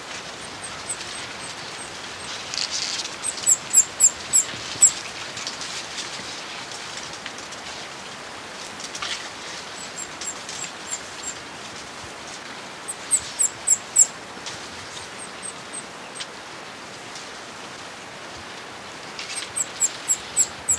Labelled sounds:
Masked Mountain Tanager (Tephrophilus wetmorei)
- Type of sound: call